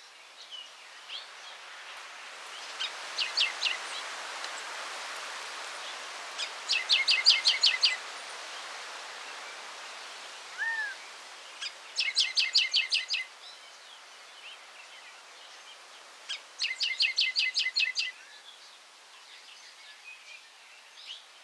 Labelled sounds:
Canyon Towhee (Melozone fusca)
- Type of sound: song